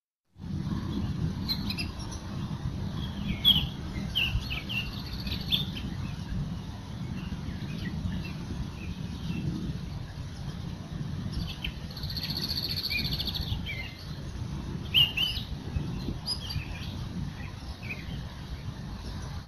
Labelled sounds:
Song Thrush (Turdus philomelos)
- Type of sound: song
- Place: Cornedo vicentino, Provincia di Vicenza, Veneto, Italy
- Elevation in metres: 220
- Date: 2019-02-15 09:30